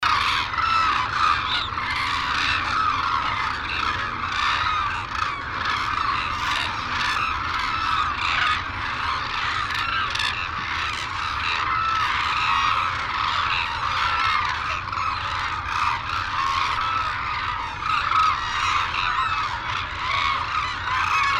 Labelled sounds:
Hooded Crane (Grus monacha)
- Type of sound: call, flight call
- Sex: female, male
- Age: juvenile
- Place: Arasaki, Japan
- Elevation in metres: 0
- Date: 2008-02-18 08:30
- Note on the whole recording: Arasaki Crane Center ... a soundscape of thousands of cranes ... the majority being hooded crane